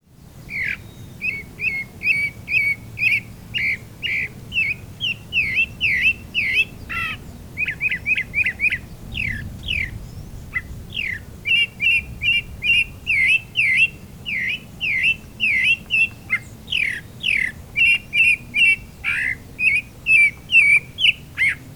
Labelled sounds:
Pale-breasted Thrush (Turdus leucomelas)
- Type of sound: call, song
- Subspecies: leucomelas
- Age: adult
- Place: Serra dos Cocais, Valinhos, São Paulo, Brazil
- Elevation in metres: 800
- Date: 2020-08-30 09:00